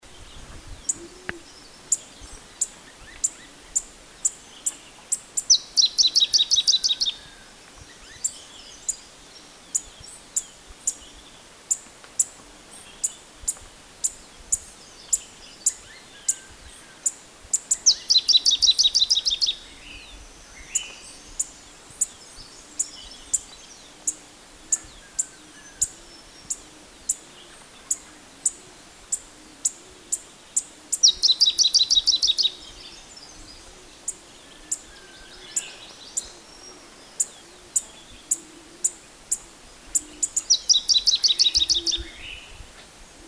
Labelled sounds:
Black-fronted Brushfinch (Atlapetes nigrifrons)
- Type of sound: song
- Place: Cesar. Manaure, Serranía de Perijá, Páramo de Sabana Rubia, Colombia
- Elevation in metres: 2300
- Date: 2015-04-01 06:30